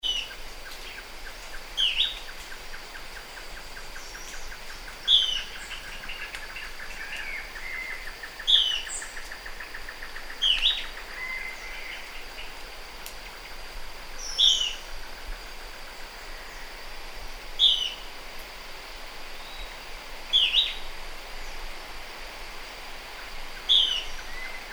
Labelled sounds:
Euler's Flycatcher (Lathrotriccus euleri)
- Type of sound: canto
- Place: Mata do Pau Ferro, Areia-PB, Paraíba, Brazil
- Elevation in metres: 550
- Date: 2014-09-27 06:20
- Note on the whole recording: perch-height:10m; distance to observer:12m; habitat:Mata Atlântica; recorder:Sony PCM-M10; microphone:Sennheiser ME-066; volume setting:6.; weather:Ensolarado